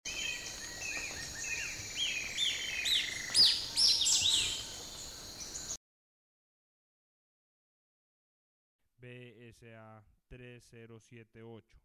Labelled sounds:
Golden-headed Manakin (Ceratopipra erythrocephala)